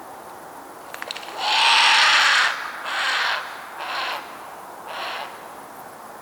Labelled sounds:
Grey Heron (Ardea cinerea)
- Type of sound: call, flight call
- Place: Arrondissement de Nanterre (near Ville-d'Avray), Hauts-de-Seine, Île-de-France, France
- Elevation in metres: 180
- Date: 2021-08-22 22:00